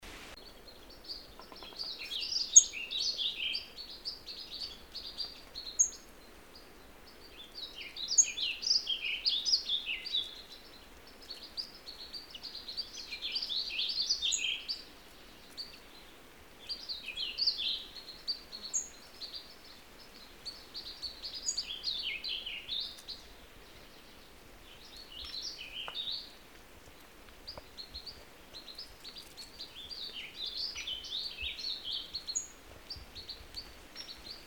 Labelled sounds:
Pacific-slope Flycatcher (Empidonax difficilis)
- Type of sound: call
- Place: Observatorio area, Sierra San Pedro Martir, Baja California, Mexico
- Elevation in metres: 2600
- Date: 2001-06-15
- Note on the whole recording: fpn mostly, also mpn